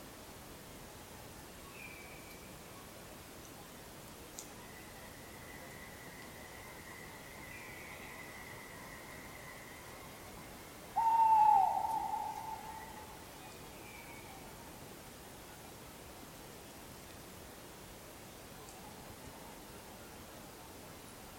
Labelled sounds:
Tawny Owl (Strix aluco)